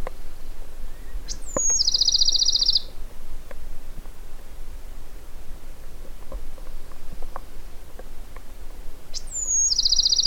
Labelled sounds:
Bewick's Wren (Thryomanes bewickii)
- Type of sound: song